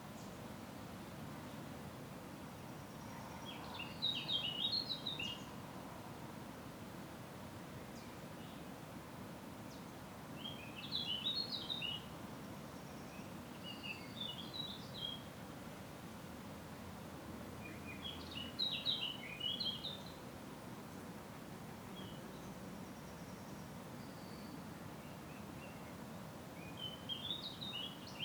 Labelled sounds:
Yellowhammer (Emberiza citrinella)
- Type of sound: call, song
- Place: Bobingen / Schwettinger -in Bayern, Germany
- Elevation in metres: 516
- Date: 2019-06-30 19:30